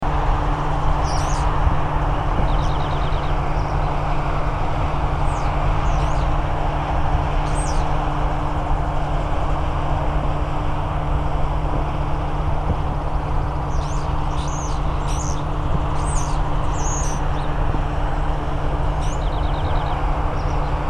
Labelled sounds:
Common Starling (Sturnus vulgaris)
- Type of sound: call
- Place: Wood Buffalo (near Fort McMurray), Division No. 16, Alberta, Canada
- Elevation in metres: 260
- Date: 2013-06-07 06:00